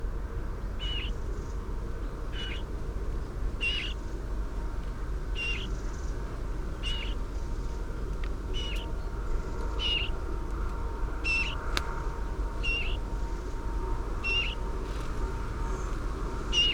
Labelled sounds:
Eurasian Bullfinch (Pyrrhula pyrrhula)
- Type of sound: call
- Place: Ryedale District (near West Lutton), North Yorkshire, England, United Kingdom
- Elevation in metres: 100
- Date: 2009-08-02
- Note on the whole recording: Bullfinch calls ... not filtered ... parabolic ... background noise